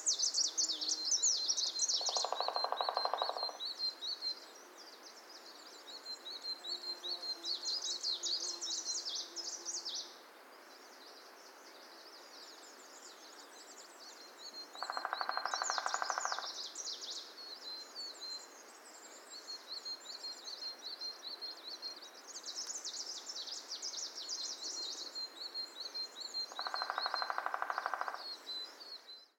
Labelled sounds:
Eurasian Three-toed Woodpecker (Picoides tridactylus)
- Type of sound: drumming